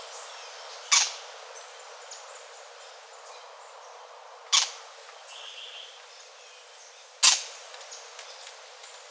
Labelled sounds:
Lineated Foliage-gleaner (Syndactyla subalaris)
- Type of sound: call
- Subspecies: subalaris
- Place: Bellavista Cloud Forest Reserve, Ecuador
- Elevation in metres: 2200
- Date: 2002-11-23 00:00